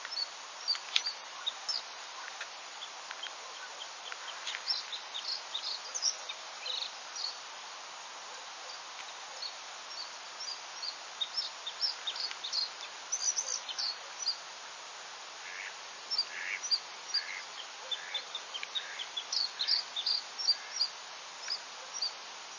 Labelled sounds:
Bluethroat (Luscinia svecica)
- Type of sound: song
- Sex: male
- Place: Le Teich, Gironde, Aquitaine, France
- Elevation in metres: 0
- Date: 2015-03-21 09:50